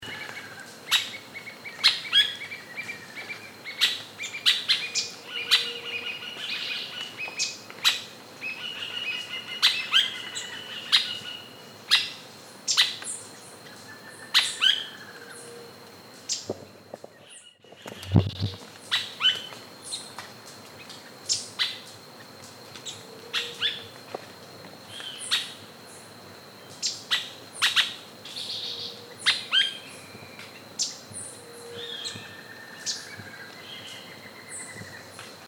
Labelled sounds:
White-eyed Foliage-gleaner (Automolus leucophthalmus)
- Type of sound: call
- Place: Reserva Ecológica de Guapi Açu (REGUA), RJ, Brazil
- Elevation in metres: 30
- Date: 2014-08-06 09:30
- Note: Calls from bird ~15m from mic in midstory vegetation near wetlands trail. A bit of handling noise. Filtering below 100Hz and signal amplified several dB